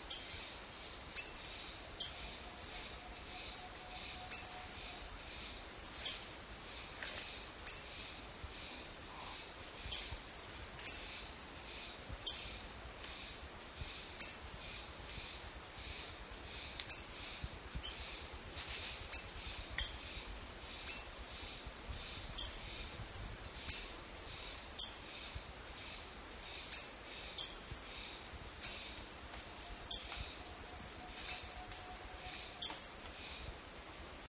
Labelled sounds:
Napo Sabrewing (Campylopterus villaviscensio)
- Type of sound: call